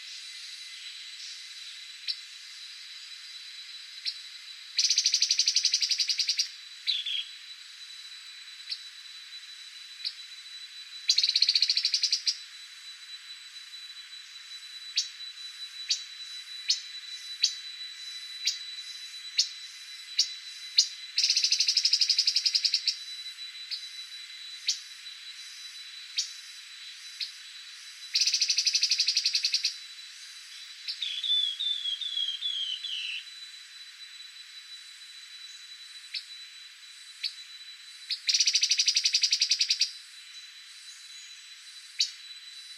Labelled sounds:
Grey-headed Babbler (Stachyris poliocephala)